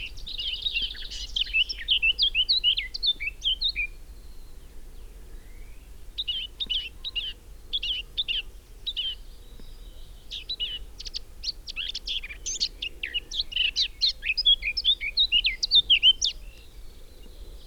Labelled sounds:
Eurasian Blackcap (Sylvia atricapilla)
- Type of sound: call, song
- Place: Ryedale District (near West Lutton), North Yorkshire, England, United Kingdom
- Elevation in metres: 100
- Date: 2012-05-05 09:03